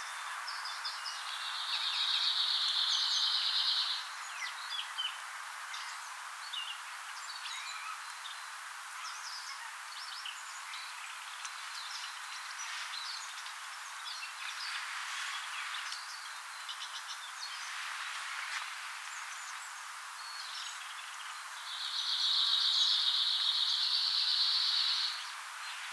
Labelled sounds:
Arctic Warbler (Phylloscopus borealis)
- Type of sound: song